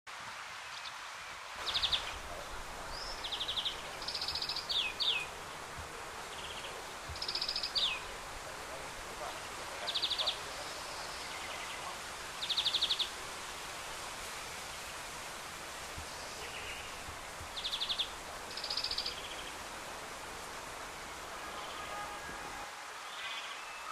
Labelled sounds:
European Greenfinch (Chloris chloris)
- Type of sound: song
- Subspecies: aurantiiventris
- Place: parque del dragón, alcalá de guadaíra, sevilla, andalucía, Spain
- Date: 2015-05-16